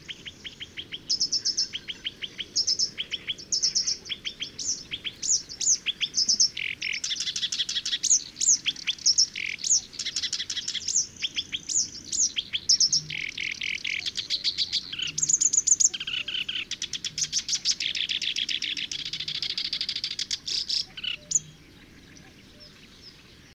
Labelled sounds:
Black-browed Reed Warbler (Acrocephalus bistrigiceps)
- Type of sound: song